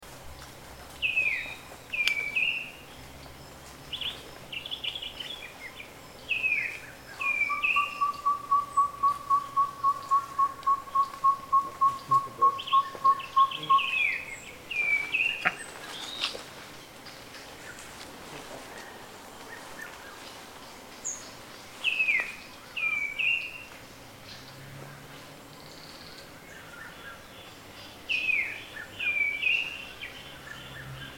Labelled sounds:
African Emerald Cuckoo (Chrysococcyx cupreus)
- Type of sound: song
- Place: Dlinza Forest Nature Reserve, Kwazulu-Natal, South Africa
- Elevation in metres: 550
- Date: 2018-12-29 7:31
- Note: still few background specie missing